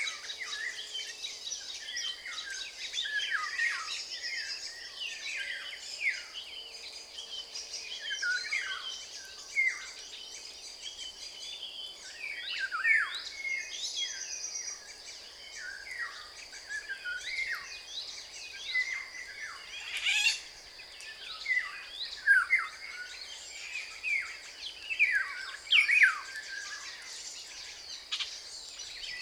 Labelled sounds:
Eurasian Golden Oriole (Oriolus oriolus)